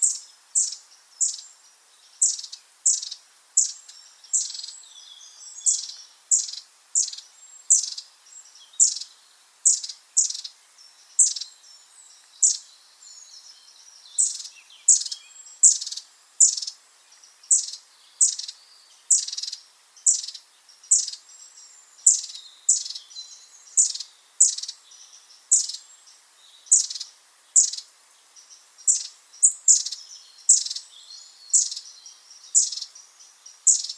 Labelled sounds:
Long-tailed Tit (Aegithalos caudatus)
- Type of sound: call